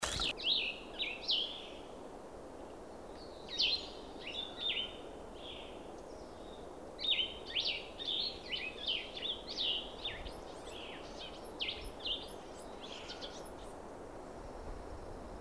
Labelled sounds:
Cassin's Vireo (Vireo cassinii)
- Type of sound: song
- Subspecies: cassinii
- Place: Observatorio area, Sierra San Pedro Martir, Baja California, Mexico
- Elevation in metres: 2500
- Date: 2006-05-10
- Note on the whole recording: from the dull pair after the battle with the bright pair (lucasanus?)